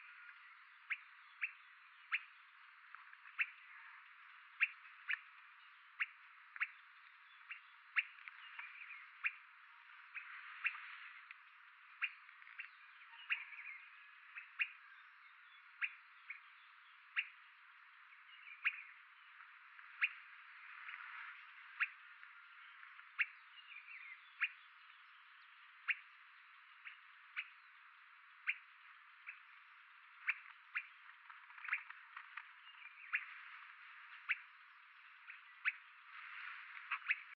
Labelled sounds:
Swainson's Thrush (Catharus ustulatus)
- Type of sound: call